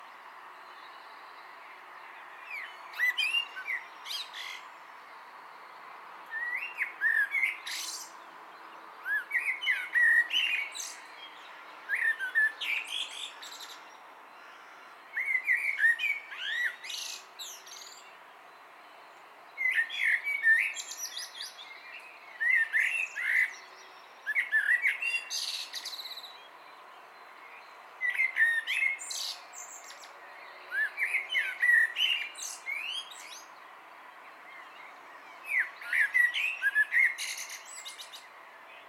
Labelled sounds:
Common Blackbird (Turdus merula)
- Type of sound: song
- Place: Vauxbuin, Aisne, Hauts-de-France, France
- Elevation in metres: 60
- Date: 2019-04-10 06:30